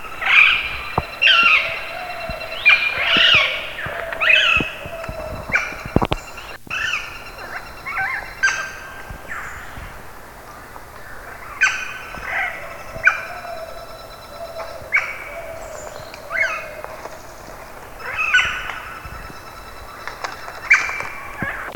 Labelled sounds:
Alexandrine Parakeet (Psittacula eupatria)
- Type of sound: call
- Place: Royal Chitwan NP, Temple Tiger Lodge, Nepal
- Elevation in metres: 160
- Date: 1999-03-18